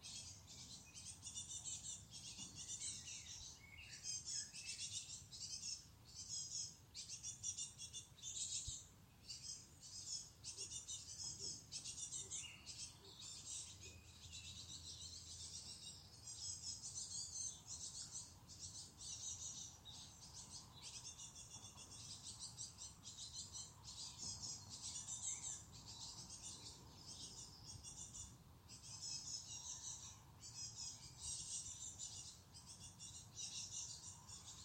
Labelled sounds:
Great Tit (Parus major)
- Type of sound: begging call